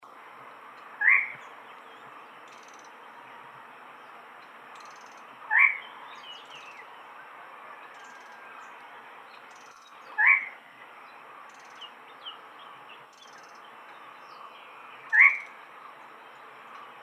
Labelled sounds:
Black-hooded Oriole (Oriolus xanthornus)
- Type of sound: call
- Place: Verna IDC, South Goa, Goa, India
- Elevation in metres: 80
- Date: 2017-01-28 07:40